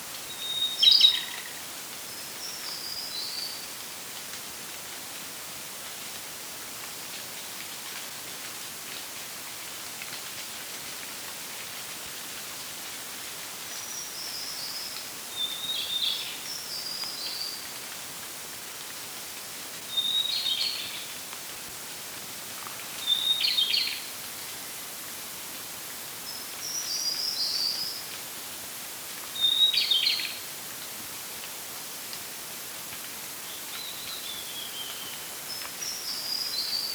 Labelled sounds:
Taiwan Shortwing (Brachypteryx goodfellowi)
- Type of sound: song
- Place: Hsitou, Nantou County, Taiwan
- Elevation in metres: 1400
- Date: 1983-03-30 12:30
- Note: Two birds in dense undergrowth in broadleaf forest at 1400m